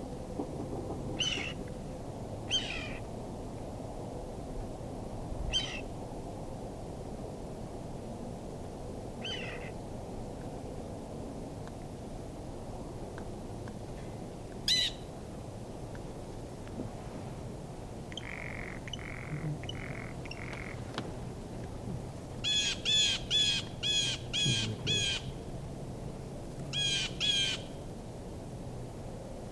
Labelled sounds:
Blue Jay (Cyanocitta cristata)
- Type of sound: call